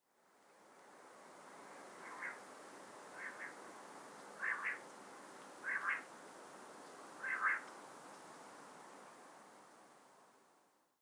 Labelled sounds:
Common Quail (Coturnix coturnix)
- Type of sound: flight call, nocturnal flight call
- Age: adult
- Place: Ida Gerhard, Netherlands
- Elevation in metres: 10
- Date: 2021-05-25 00:08
- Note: weh-weh-roep